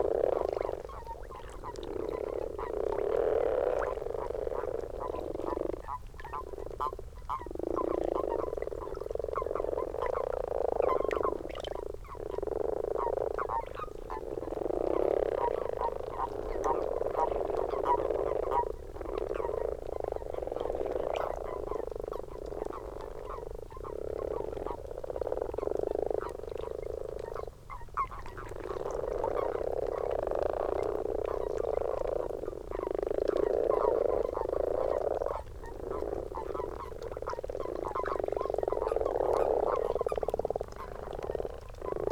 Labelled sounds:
Common Frog (Rana temporaria)
- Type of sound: advertisement call